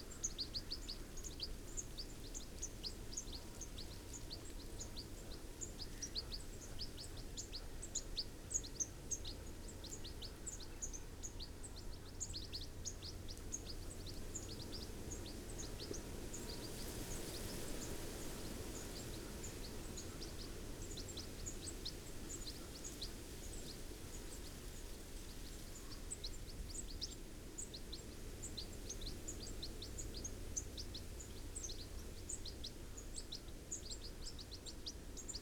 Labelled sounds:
European Goldfinch (Carduelis carduelis)